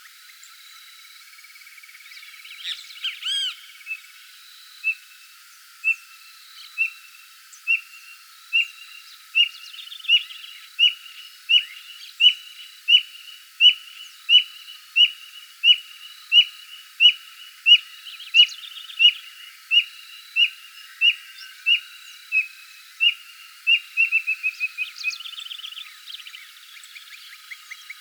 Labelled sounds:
Spotted Nothura (Nothura maculosa)
- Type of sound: song
- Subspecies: major
- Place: Brejo dos Caboclinhos, Corumbataí, São Paulo, Brazil
- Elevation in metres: 600
- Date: 2019-09-01 08:30